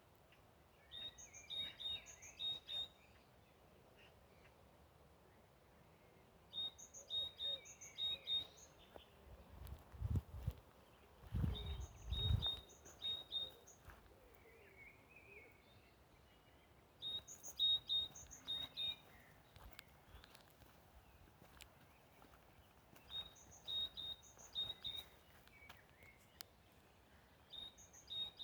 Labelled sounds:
Great Tit (Parus major)
- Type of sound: song